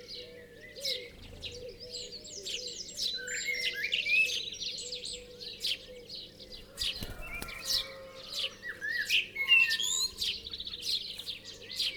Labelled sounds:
Common Blackbird (Turdus merula)
- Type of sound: song